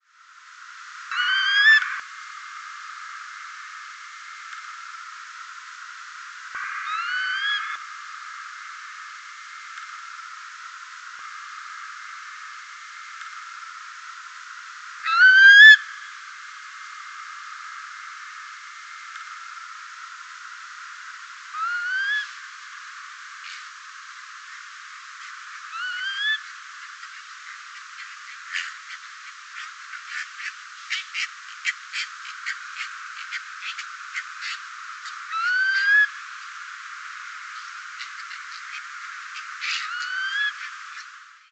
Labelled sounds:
Eurasian Curlew (Numenius arquata)
- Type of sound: flight call
- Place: Momas, Pyrénées-Atlantiques, Aquitaine, France
- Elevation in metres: 150
- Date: 2013-09-04 07:00
- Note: The bird called up by flying above the water